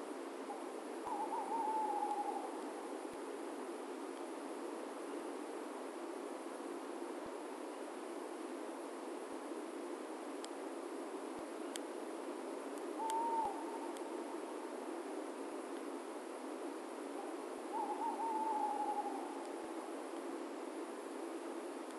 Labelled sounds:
Tawny Owl (Strix aluco)